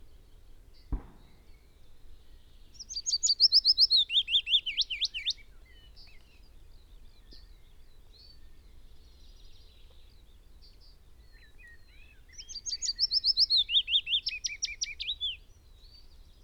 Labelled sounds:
Willow Warbler (Phylloscopus trochilus)
- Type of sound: song
- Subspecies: trochilus
- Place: Ryedale District, (near West Lutton), North Yorkshire, England, United Kingdom
- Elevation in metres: 100
- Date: 2021-05-11 07:25